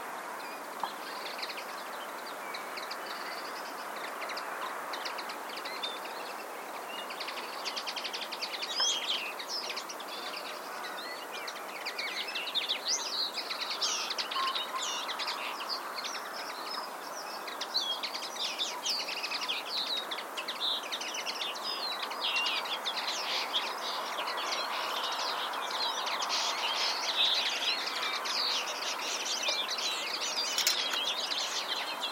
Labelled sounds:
Common Linnet (Linaria cannabina)
- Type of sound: call, song
- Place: Zwevegem, West-Vlaanderen, Vlaams Gewest, Belgium
- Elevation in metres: 60
- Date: 2015-04-13 16:00